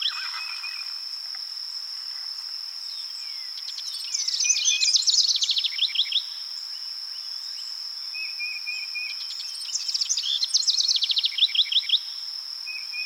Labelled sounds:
House Wren (Troglodytes aedon)
- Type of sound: song